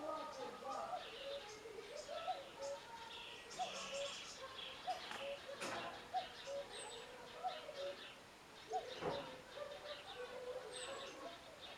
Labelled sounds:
Song Thrush (Turdus philomelos)
- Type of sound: song